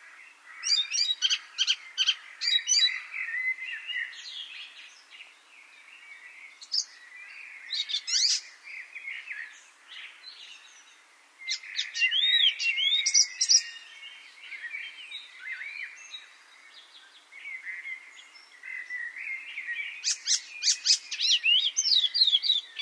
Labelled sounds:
Icterine Warbler (Hippolais icterina)
- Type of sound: song